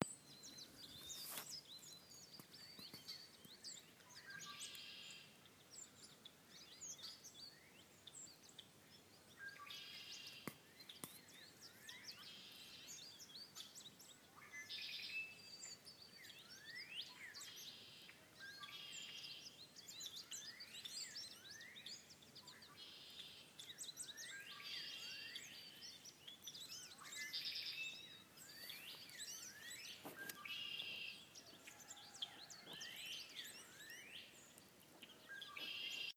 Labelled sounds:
Red-winged Blackbird (Agelaius phoeniceus)
- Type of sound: call
- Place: 2, Quantico (near Hebron), Wicomico County, Maryland, United States
- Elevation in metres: 0
- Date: 2016-03-27 07:00